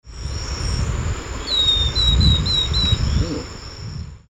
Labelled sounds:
Cinnamon Becard (Pachyramphus cinnamomeus)
- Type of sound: song
- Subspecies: cinnamomeus
- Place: Esmeraldas: 18.5 road km NNW Alto Tambo, Ecuador
- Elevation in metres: 650
- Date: 1991-11-24 07:35